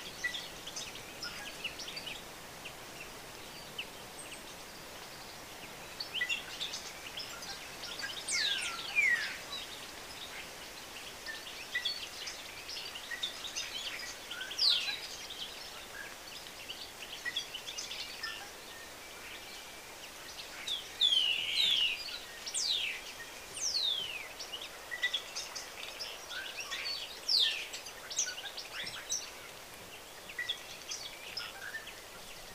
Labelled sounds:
Spotless Starling (Sturnus unicolor)
- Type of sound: call